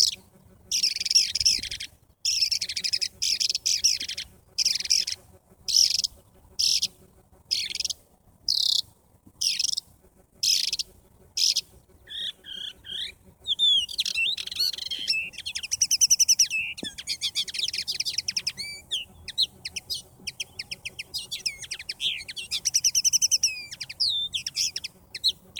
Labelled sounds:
Mediterranean Short-toed Lark (Alaudala rufescens)
- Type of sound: song